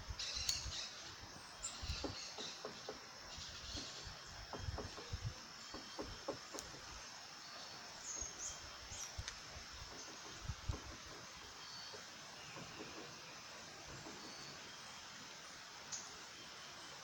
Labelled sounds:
Lineated Woodpecker (Dryocopus lineatus)
- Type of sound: pecking a dry branch while searching for food